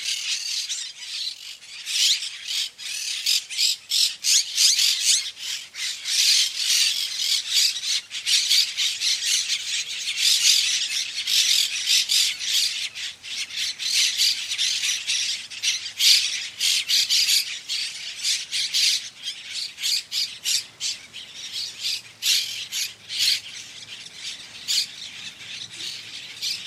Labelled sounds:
Monk Parakeet (Myiopsitta monachus)
- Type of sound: call